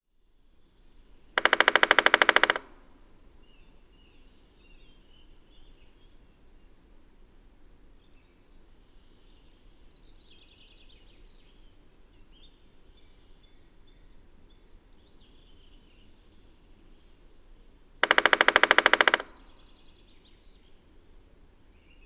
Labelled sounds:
Eurasian Three-toed Woodpecker (Picoides tridactylus)
- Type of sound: drumming
- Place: Tromsdalen, Verdal, Nord-Trøndelag, Norway
- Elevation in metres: 260
- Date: 2016-05-09 07:00